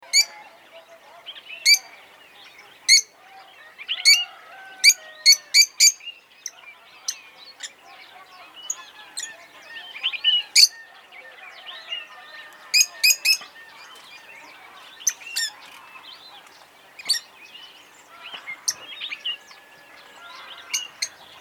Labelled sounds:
Rosy-faced Lovebird (Agapornis roseicollis)
- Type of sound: call
- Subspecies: roseicollis
- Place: Onseepkans, Northern Cape, South Africa
- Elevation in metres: 380
- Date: 2017-09-14